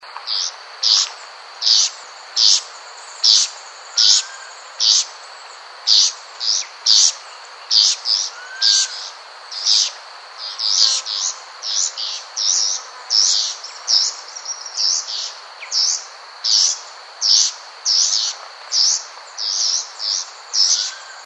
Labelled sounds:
Mountain Wren (Troglodytes solstitialis)
- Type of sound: Call
- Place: Tariquia, Los Pinos, Tarija, Bolivia
- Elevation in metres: 1700
- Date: 2005-01-18 10:15